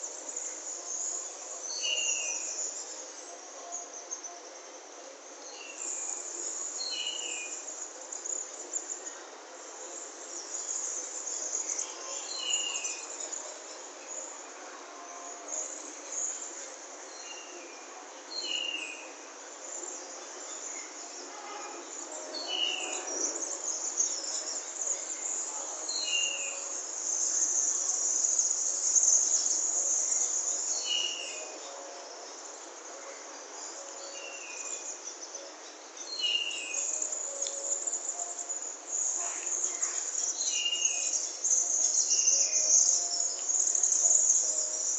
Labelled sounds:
Antillean Palm Swift (Tachornis phoenicobia)
- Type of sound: call, flight call, song
- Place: Quinta de los Molinos, Cuba
- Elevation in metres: 20
- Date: 2019-09-05 10:30
- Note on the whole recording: Parche de palmas (Roystonea regia). Las aves sobrevolaban el lugar, al parecer hay una colonia en el sitio. Recorded with Hi-Res Audio Recorder 0.10.0.76; using a Huawei Y360-U31 smartphone. Edited in Audacity 2.3.2 GNU/Linux version [Normalize -3 dB; high pass filter (48 dB & 250 Hz)]